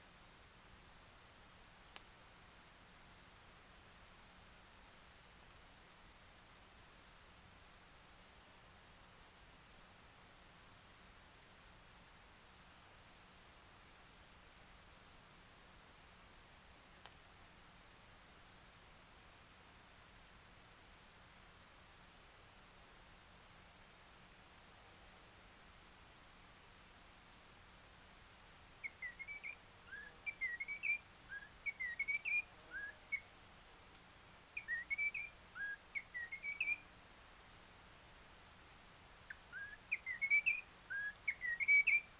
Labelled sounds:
Munchique Wood Wren (Henicorhina negreti)
- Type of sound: song